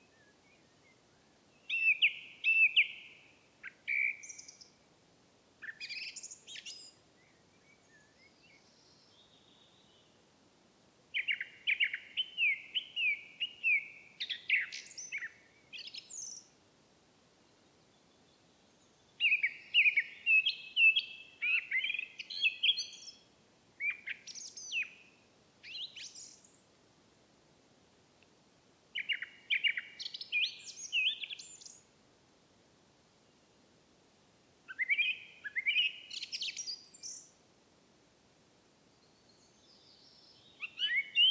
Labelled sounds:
Song Thrush (Turdus philomelos)
- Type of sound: song